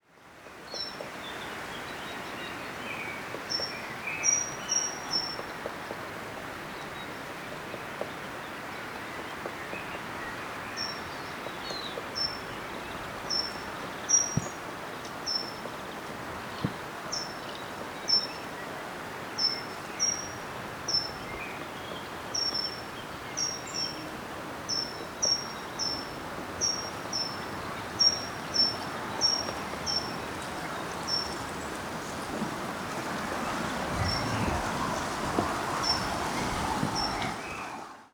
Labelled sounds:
Short-toed Treecreeper (Certhia brachydactyla)
- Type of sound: call
- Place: Ribeira da Assêca - Ponte São Domingos, Tavira, Faro, Portugal
- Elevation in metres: 10
- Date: 2022-03-20 10:21